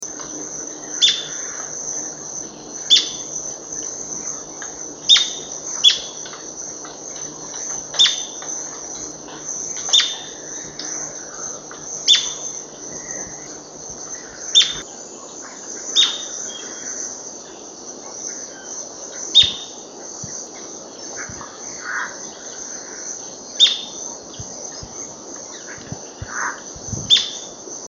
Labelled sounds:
White-crested Spadebill (Platyrinchus platyrhynchos)
- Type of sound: alarm call, call
- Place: Parque Nacional da Amazonia, Itaituba, State of Pará, Brazil
- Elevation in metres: 100
- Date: 2003-07-12 09:00